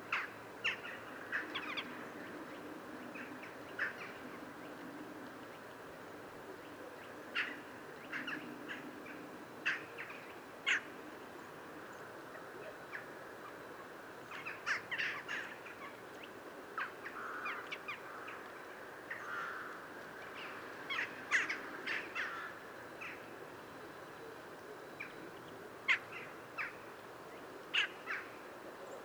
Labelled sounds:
Western Jackdaw (Coloeus monedula)